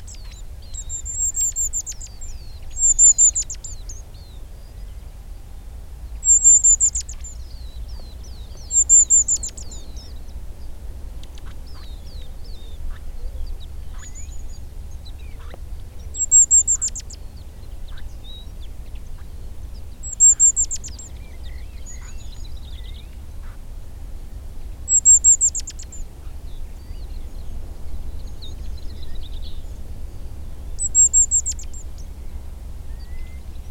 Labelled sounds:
Long-tailed Tit (Aegithalos caudatus)